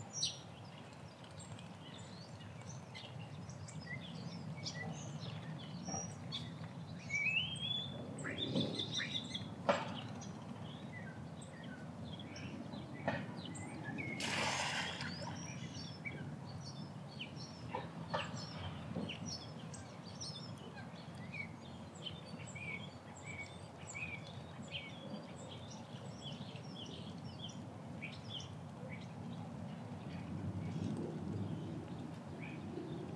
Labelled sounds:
Common Starling (Sturnus vulgaris)